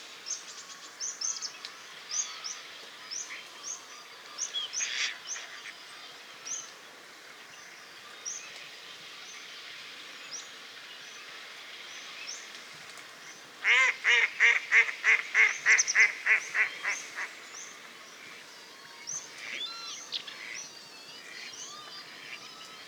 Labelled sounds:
Water Pipit (Anthus spinoletta)
- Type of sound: flight call
- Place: Saulgé, Vienne, Aquitaine-Limousin-Poitou-Charentes, France
- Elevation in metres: 130
- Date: 2021-01-17 09:00